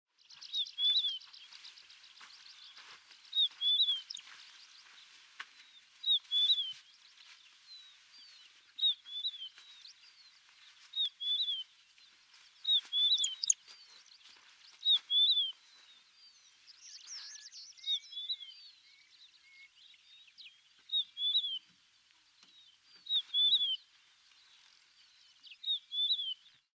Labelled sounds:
Rufous-naped Lark (Mirafra africana)
- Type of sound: song
- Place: Engikaret Lark plains, Arusha, Tanzania
- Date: 2019-10-30 07:30